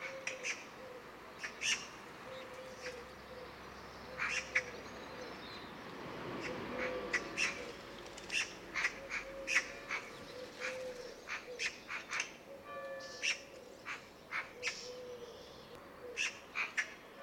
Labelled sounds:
Eurasian Magpie (Pica pica)
- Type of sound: call